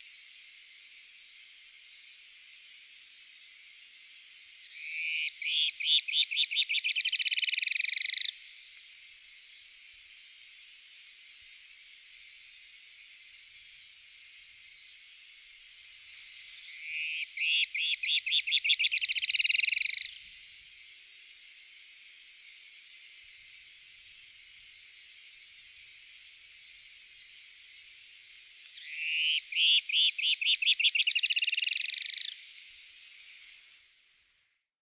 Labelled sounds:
Junin Canastero (Asthenes virgata)
- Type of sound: song